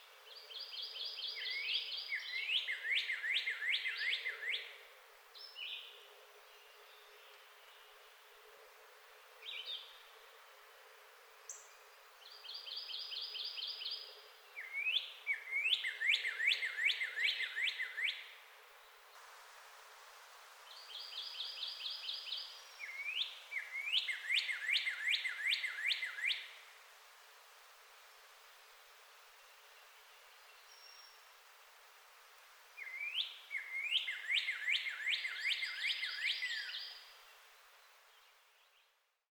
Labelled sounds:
Northern Cardinal (Cardinalis cardinalis)
- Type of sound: song